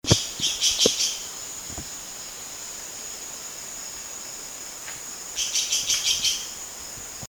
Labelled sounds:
Golden-winged Parakeet (Brotogeris chrysoptera)
- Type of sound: call
- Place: Cristalino Jungle Lodge, Alta Floresta, Mato Grosso, Brazil
- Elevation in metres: 260
- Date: 2018-08-11 16:30
- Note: Pair flying over and landing in a tree about 100ft away in terra firme